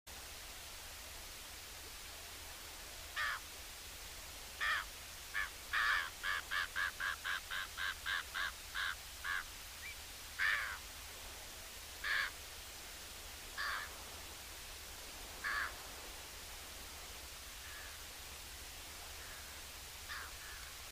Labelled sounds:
Slender-billed Gull (Chroicocephalus genei)
- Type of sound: call
- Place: salinas de bonanza, sanlúcar de barrameda, cádiz, andalucía, Spain
- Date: 2016-08-07